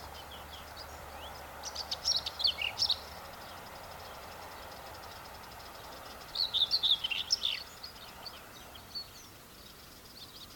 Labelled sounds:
Common Whitethroat (Curruca communis)
- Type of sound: song